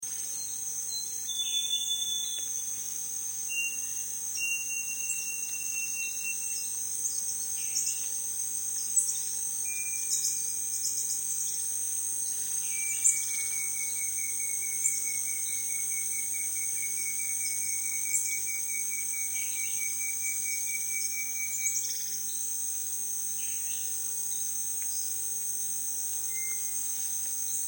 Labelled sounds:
Southern Nightingale-Wren (Microcerculus marginatus)
- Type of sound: song
- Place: Pantiacolla Lodge, Madre de Dios, Peru
- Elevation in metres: 500
- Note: Single full song sequence. Bird not seen